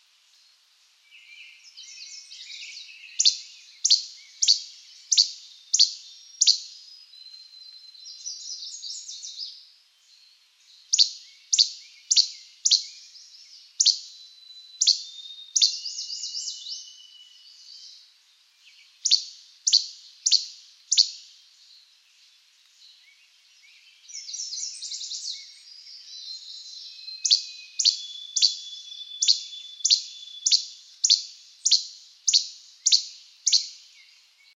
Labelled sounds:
Least Flycatcher (Empidonax minimus)
- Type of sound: song